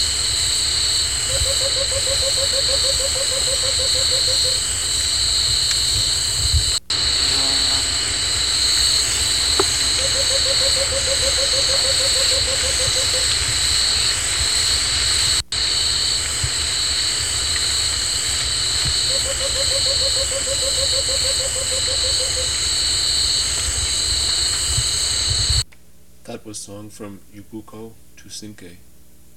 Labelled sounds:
Scarlet-hooded Barbet (Eubucco tucinkae)
- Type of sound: call